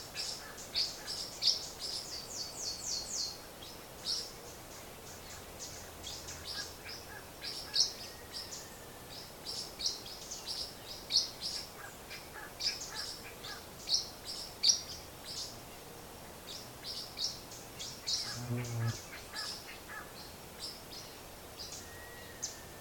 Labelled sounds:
Spectacled Parrotlet (Forpus conspicillatus)